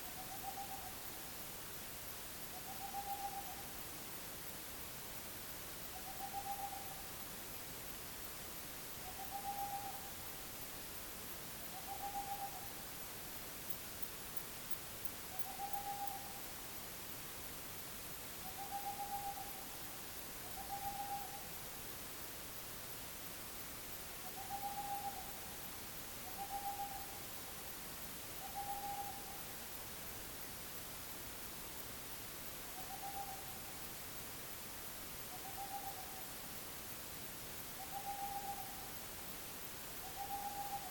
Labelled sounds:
Boreal Owl (Aegolius funereus)